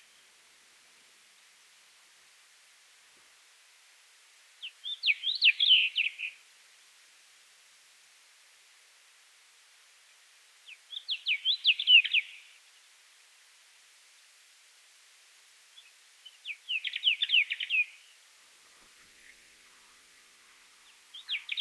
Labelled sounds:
White-crowned Wheatear (Oenanthe leucopyga)
- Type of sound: song